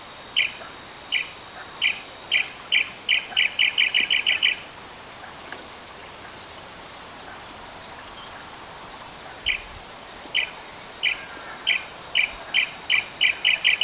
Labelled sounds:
Little Rush Warbler (Bradypterus baboecala)
- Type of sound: call
- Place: Graaff-Reinet, Western District, Eastern Cape, South Africa
- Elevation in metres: 700
- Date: 2018-09-10 17:00